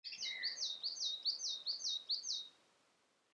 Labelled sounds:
Coal Tit (Periparus ater)
- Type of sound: song
- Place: Chiusi della Verna, Provincia di Arezzo, Toscana, Italy
- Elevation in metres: 1100
- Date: 2017-03-28 10:30